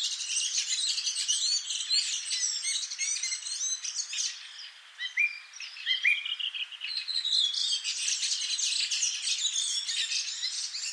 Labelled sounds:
Song Thrush (Turdus philomelos)
- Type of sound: song